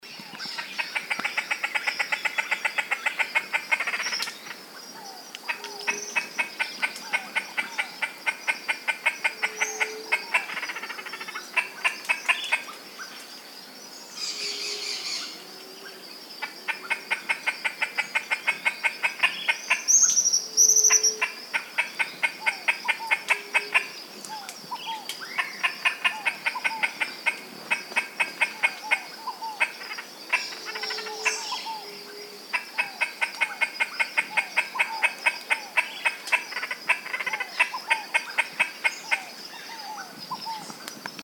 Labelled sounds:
Henna-capped Foliage-gleaner (Clibanornis rectirostris)
- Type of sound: song
- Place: Corrego dos Ovos, 16 km ESE of Pirapora, MG, Brazil
- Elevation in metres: 500
- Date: 2009-08-14 07:34